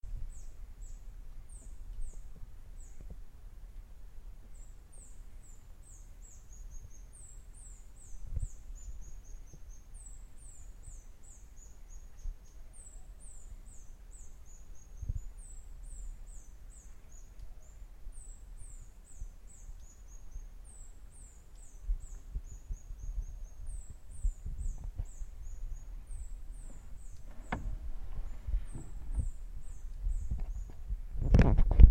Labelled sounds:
Reddish Hermit (Phaethornis ruber)
- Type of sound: song
- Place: Centro de Investigación y Conservación de Río Los Amigos (CICRA), Peru
- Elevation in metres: 260
- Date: 2019-07-04 08:10
- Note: not seen... sounds similar to XC261944 · Plain Xenops · Xenops minutus littoralis. Bird was in low canopy terra firma